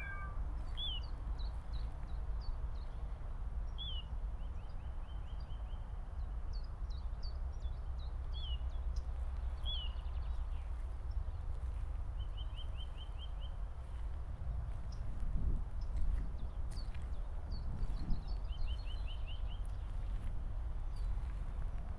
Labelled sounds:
Little Ringed Plover (Charadrius dubius)